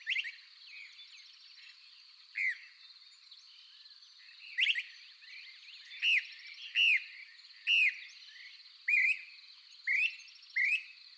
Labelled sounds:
Brown-crested Flycatcher (Myiarchus tyrannulus)
- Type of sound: call